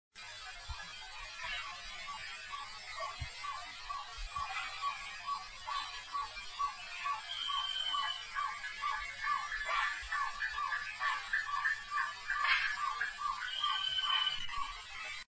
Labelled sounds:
Black-tailed Trogon (Trogon melanurus)
- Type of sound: song
- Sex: male
- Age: adult
- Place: Camp Site Sepriato2, Cusco, coordinates-11.49, -72.47, Peru
- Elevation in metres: 400
- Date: 2007-07-19 08:00
- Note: Song of a perched male trogon in riparian forest near Río Camisea. Identified by Pablo Grilli